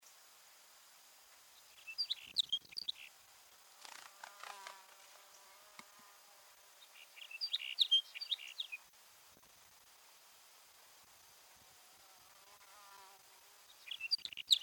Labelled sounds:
Bell's Sparrow (Artemisiospiza belli)
- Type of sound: song
- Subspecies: belli
- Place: South of Laguna Hanson, Mexico
- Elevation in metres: 1100
- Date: 2000-04-07 11:00
- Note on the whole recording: from the Adenostoma zone a few kilometers south of Laguna Hanson